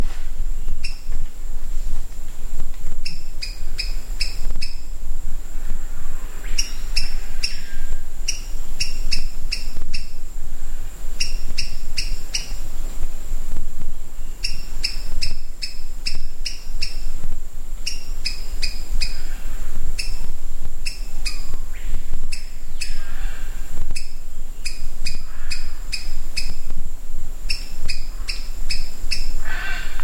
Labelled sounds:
Helmeted Pygmy Tyrant (Lophotriccus galeatus)
- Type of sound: song
- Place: Turtle Mountain, Iwokrama Forest, Guyana
- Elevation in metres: 80
- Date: 2010-03-14 10:30